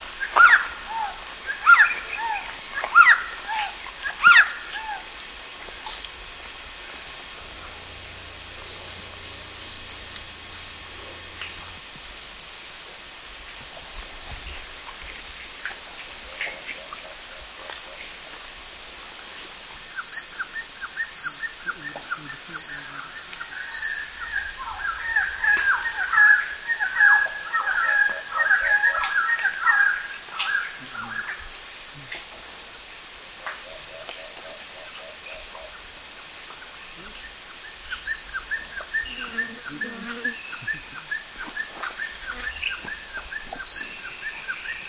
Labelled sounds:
Helmeted Friarbird (Philemon buceroides)
- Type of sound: song
- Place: Pantar Island, near Bagang, Indonesia
- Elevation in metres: 80
- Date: 2014-10-09 16:30